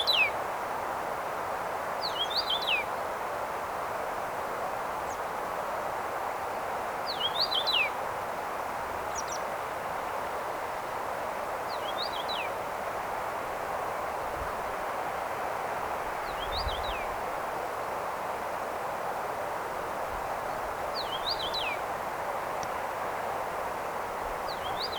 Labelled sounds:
Common Rosefinch (Carpodacus erythrinus)
- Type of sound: song